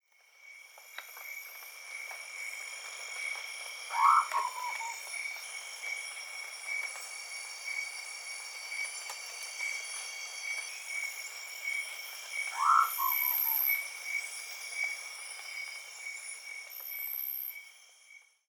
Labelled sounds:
Blyth's Frogmouth (Batrachostomus affinis)
- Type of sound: call
- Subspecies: affinis
- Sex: female
- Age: adult
- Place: The Gap, Selangor, Malaysia
- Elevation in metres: 850
- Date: 2023-06-09 04:30